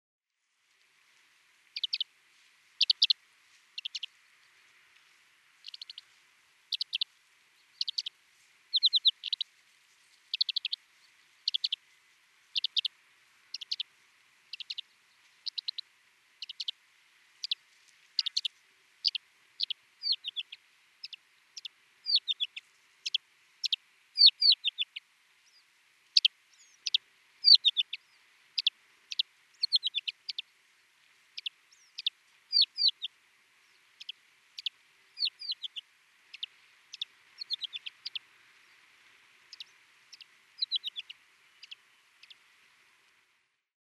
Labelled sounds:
Blanford's Lark (Calandrella blanfordi)
- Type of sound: call, song
- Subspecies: erlangeri
- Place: Gefersa reservoir, Addis Ababa, Ethiopia
- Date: 2015-11-29 16:30